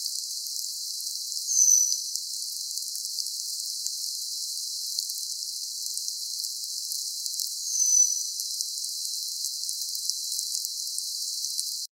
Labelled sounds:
Blue Whistling Thrush (Myophonus caeruleus)
- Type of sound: call